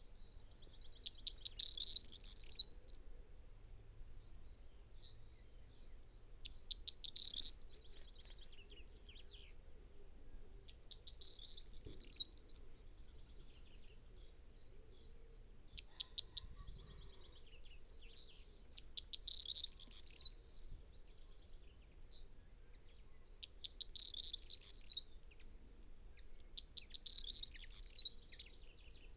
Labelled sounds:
Corn Bunting (Emberiza calandra)
- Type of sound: song